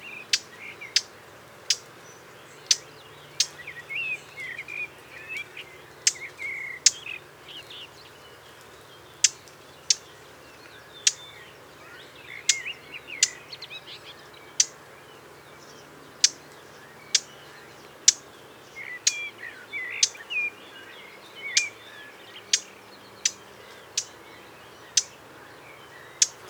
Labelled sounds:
Lesser Whitethroat (Curruca curruca)
- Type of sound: call
- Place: Fingig, Luxembourg
- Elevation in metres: 350
- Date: 2008-06-16 14:30